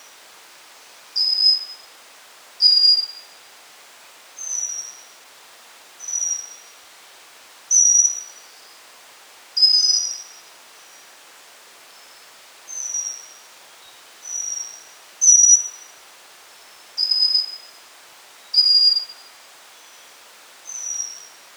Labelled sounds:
Pygmy Cupwing (Pnoepyga pusilla)
- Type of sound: song
- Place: Sakura Guesthouse, Cibodas Botanical Garden, Indonesia
- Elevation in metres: 1400
- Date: 1997-11-19 08:30
- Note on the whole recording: forest edge above Kebun Raya